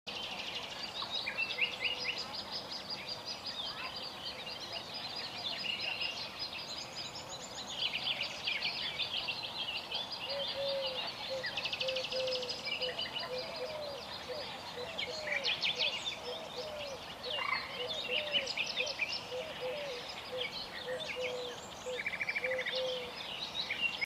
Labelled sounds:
Little Grebe (Tachybaptus ruficollis)
- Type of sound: begging call
- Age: juvenile
- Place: parque del alamillo, sevilla, andalucía, Spain
- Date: 2015-05-20
- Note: Este gran parque periurbano dispone de dos lagunas alimentadas por el curso del río Guadalquivir y su vegetación es autóptona. Por eso y por la cercanía al río hay mucha biodiversidad